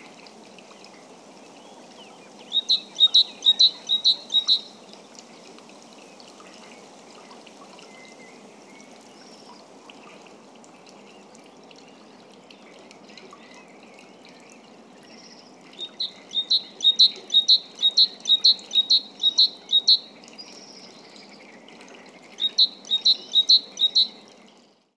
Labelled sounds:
Great Tit (Parus major)
- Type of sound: song